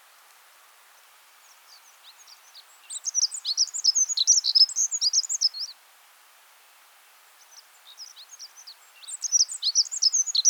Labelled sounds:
Black-throated Accentor (Prunella atrogularis)
- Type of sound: song